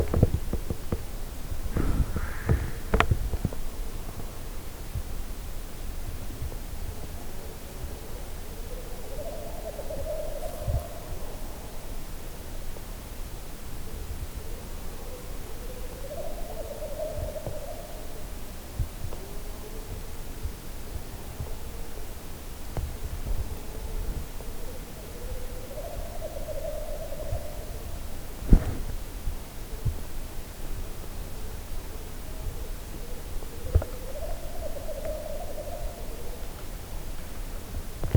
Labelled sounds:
Black Grouse (Lyrurus tetrix)
- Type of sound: call, song
- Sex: female, male
- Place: Klockarmossen, Vänge-Östfora, Uppland, Sweden
- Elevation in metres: 50
- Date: 2020-12-26 13:00